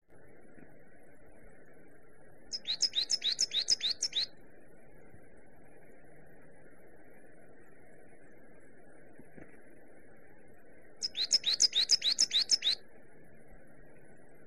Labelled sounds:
Coal Tit (Periparus ater)
- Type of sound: song
- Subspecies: ater
- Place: Habkern BE, Switzerland
- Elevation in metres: 1500
- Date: 2013-04-15 10:30
- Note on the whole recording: same bird as XC129588